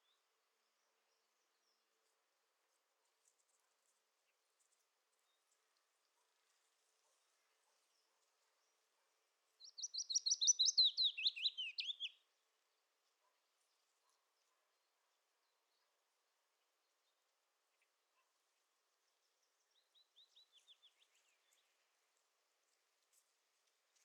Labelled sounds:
Willow Warbler (Phylloscopus trochilus)
- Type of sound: song